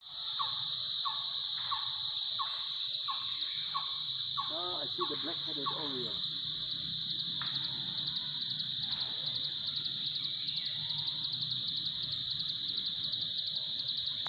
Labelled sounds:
Green Barbet (Stactolaema olivacea)
- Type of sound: call
- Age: adult
- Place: Amani nature reserve, East Usambara, Tanga, Tanzania
- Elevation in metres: 900
- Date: 2022-10-10 12:36